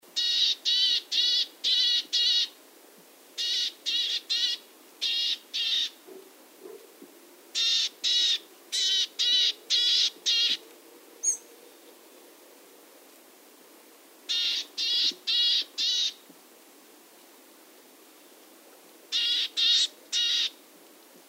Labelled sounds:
Willow Tit (Poecile montanus)
- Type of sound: call
- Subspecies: salicarius
- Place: Stawy w Starym Brusie, Poland
- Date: 2009-11-22 14:00